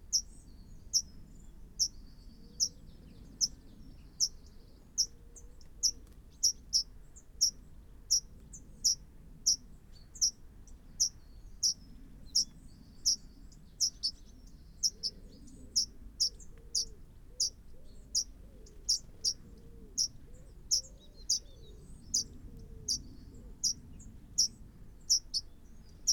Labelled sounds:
Yellowhammer (Emberiza citrinella)
- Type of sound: call